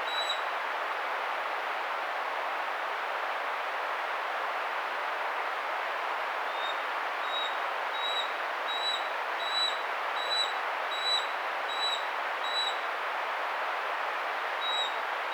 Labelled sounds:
Harris's Hawk (Parabuteo unicinctus)